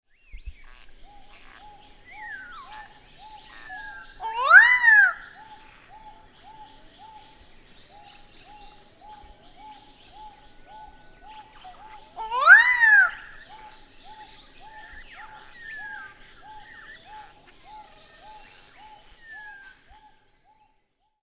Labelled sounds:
Pied Currawong (Strepera graculina)
- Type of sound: song
- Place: Lamington National Park (near O'reilly), Queensland, Australia
- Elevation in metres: 900
- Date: 2012-12-20 09:00